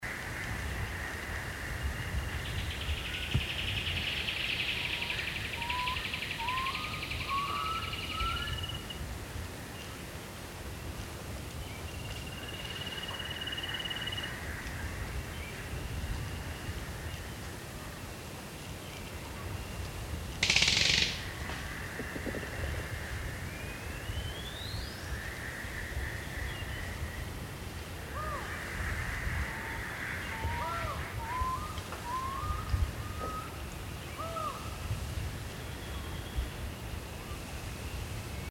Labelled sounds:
Sickle-winged Guan (Chamaepetes goudotii)
- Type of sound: song
- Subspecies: sanctaemarthae
- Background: unknown (first sound), Penelope argyrotis (wing rattle and song), Micrastur semitorquatus (song)
- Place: Magdalena: San Lorenzo ridge, Sierra Nevada de Santa Marta, Colombia
- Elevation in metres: 2220
- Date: 2007-02-07 05:55
- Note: Humid forest. Tape reference: A 166-183